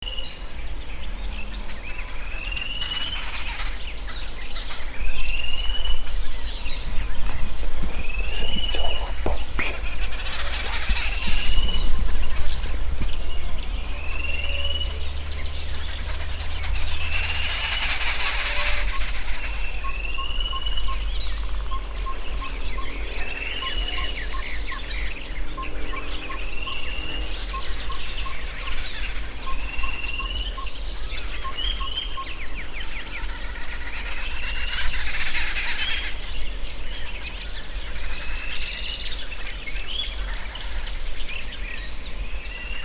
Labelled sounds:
Hinde's Babbler (Turdoides hindei)
- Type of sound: communal chatter
- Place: Wajee Nature Park, Kenya
- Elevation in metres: 1700
- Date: 2017-04-09 08:58